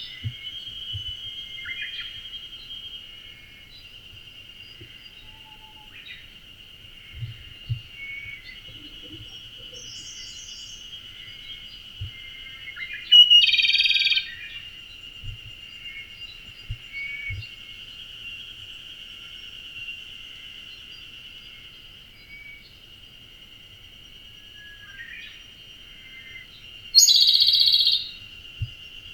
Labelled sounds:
Japanese Robin (Larvivora akahige)
- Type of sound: song